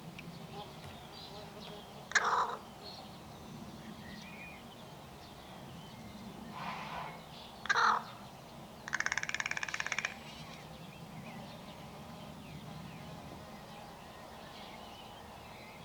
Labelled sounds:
Hooded Crow (Corvus cornix)
- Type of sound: call
- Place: Faaborg, Faaborg-Midtfyn Municipality, Region of Southern Denmark, Denmark
- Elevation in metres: 30
- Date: 2022-06-01 08:00